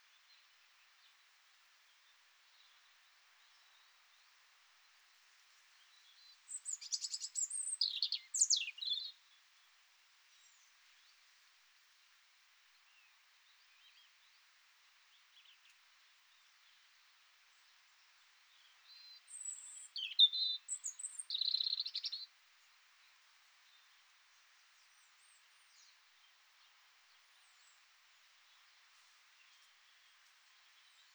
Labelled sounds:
European Robin (Erithacus rubecula)